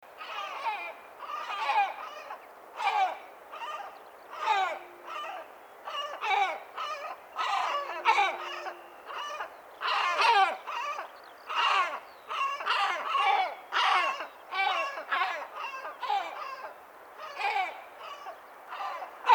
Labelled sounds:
Great Black-backed Gull (Larus marinus)
- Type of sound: flight call
- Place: Erdeven, Morbihan, Brittany, France
- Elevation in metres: 0
- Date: 1998-06-30 08:00